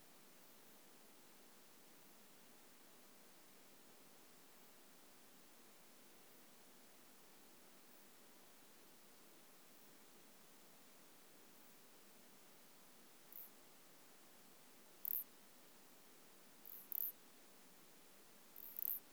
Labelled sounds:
Durmitor Plump Bush-cricket (Isophya clara)
- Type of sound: calling song